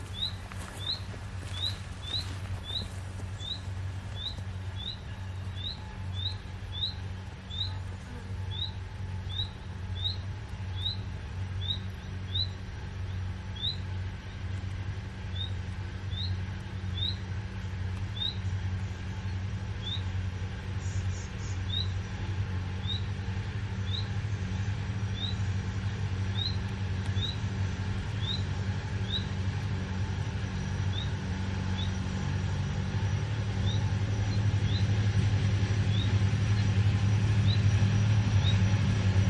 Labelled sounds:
Common Nightingale (Luscinia megarhynchos)
- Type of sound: alarm call
- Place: Celle (near Ahnsbeck), Niedersachsen, Germany
- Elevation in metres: 40
- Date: 2021-06-25 10:20